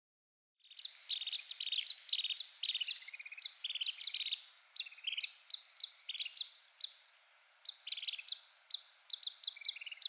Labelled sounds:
Pygmy Nuthatch (Sitta pygmaea)
- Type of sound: call
- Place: Rustler Park/Barfoot Park Junction, Chiricahua Mtns, Arizona, United States
- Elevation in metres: 2600
- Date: 2013-04-23 10:48
- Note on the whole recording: several in a flock